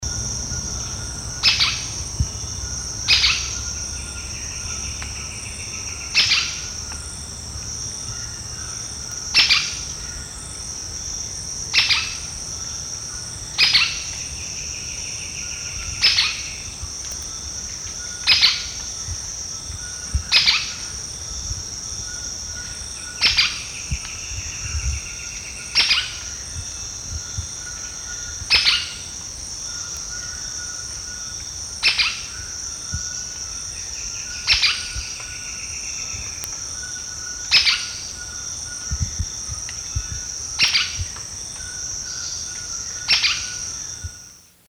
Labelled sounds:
Olive-backed Foliage-gleaner (Automolus infuscatus)
- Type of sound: call
- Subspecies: infuscatus
- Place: Orellana: 'Maxus' road km 37 (27 km SSE Pompeya), Ecuador
- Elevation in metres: 250
- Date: 1994-07-13 06:15